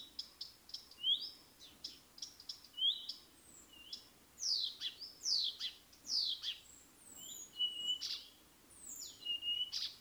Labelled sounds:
Blyth's Reed Warbler (Acrocephalus dumetorum)
- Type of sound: song